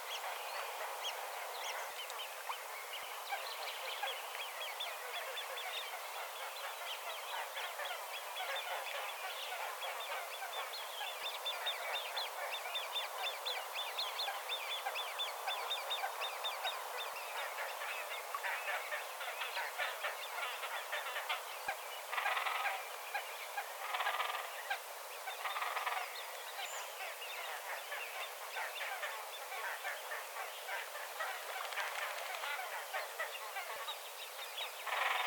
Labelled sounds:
Great Crested Grebe (Podiceps cristatus)